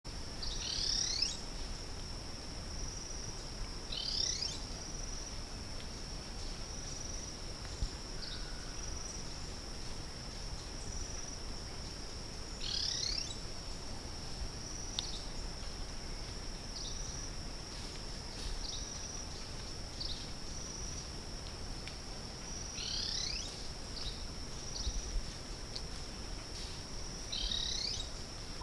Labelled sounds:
Spot-breasted Wren (Pheugopedius maculipectus)
- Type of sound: call
- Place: Finca Cashapa (Sector Las Urupas), Rio Amarillo, Santa Rita, Copan, Honduras
- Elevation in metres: 800
- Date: 2015-10-11 06:00